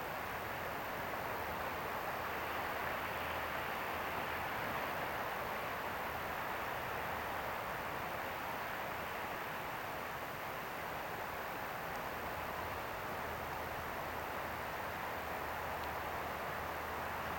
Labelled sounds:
Common Ringed Plover (Charadrius hiaticula)